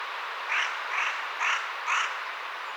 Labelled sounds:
Carrion Crow (Corvus corone)
- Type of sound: call
- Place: Baikal Ringing Station, Tankhoy, Irkutsk, Russian Federation
- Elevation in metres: 440
- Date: 2018-05-18 06:09